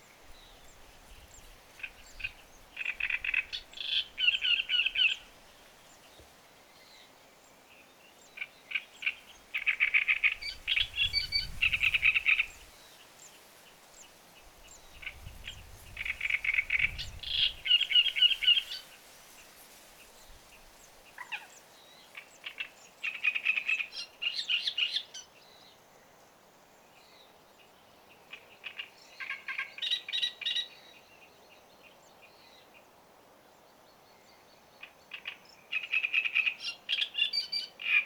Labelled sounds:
Great Reed Warbler (Acrocephalus arundinaceus)
- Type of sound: song